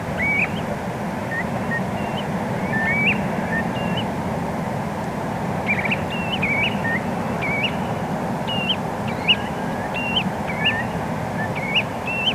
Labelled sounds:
Common Ringed Plover (Charadrius hiaticula)
- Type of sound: nocturnal flight call